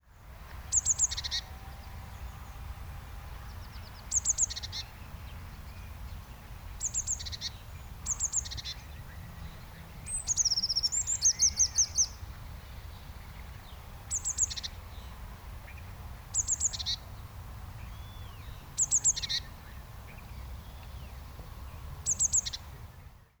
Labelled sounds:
Eurasian Blue Tit (Cyanistes caeruleus)
- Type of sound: call, song
- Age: adult
- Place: Vega de Toledo (near Olías del Rey), Toledo, Castilla-La Mancha, Spain
- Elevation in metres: 650
- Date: 2021-01-27 16:30
- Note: Bird perched on a tree, next to road of urbanization with many gardens and parks